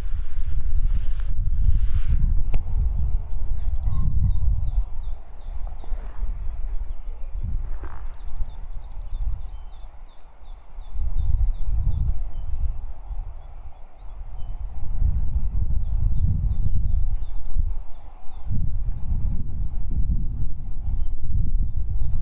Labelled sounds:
Eurasian Blue Tit (Cyanistes caeruleus)
- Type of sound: song